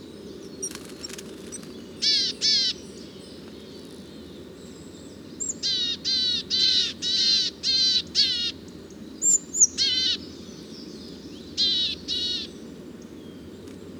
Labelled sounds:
Willow Tit (Poecile montanus)
- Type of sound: call
- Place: Kurmenes pagasts, Latvia
- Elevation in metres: 50
- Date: 2005-07-09 06:45